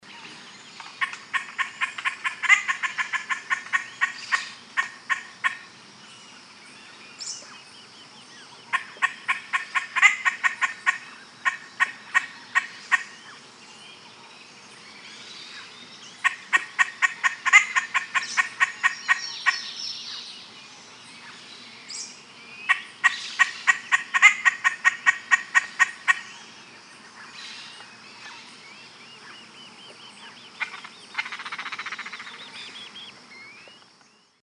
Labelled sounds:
Henna-capped Foliage-gleaner (Clibanornis rectirostris)
- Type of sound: call, song
- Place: Pirapora, MG. Córrego dos Ovos, Brazil
- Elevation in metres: 540
- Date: 1999-12-17 08:30
- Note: Gallery forest in caatinga. Natural vocalizations by two birds